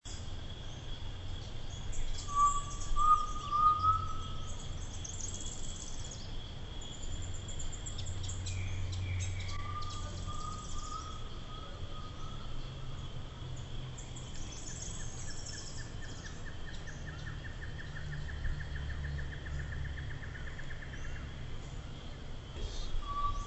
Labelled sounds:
Undulated Tinamou (Crypturellus undulatus)
- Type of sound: song
- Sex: male
- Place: Santa Cruz de la Sierra Botanical Garden (near Santa Cruz de la Sierra), Provincia de Andrés Ibáñez, Departamento de Santa Cruz, Bolivia
- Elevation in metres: 380
- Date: 1998-10-06 09:00
- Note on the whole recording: Several cuckoos singing in rather dense undergrowth. One glimpsed rather than seen. Admin: remark reflects initial ID as C.pavoninus